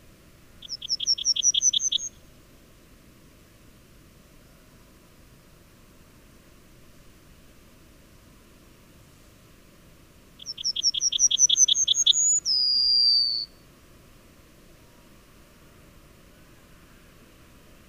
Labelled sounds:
Pine Bunting (Emberiza leucocephalos)
- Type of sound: song